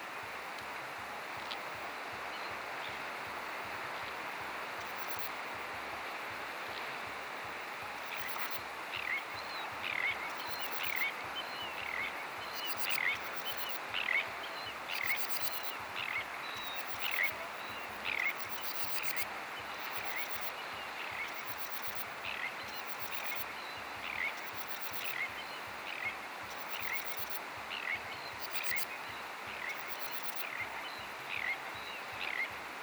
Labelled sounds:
Sandwich Tern (Thalasseus sandvicensis)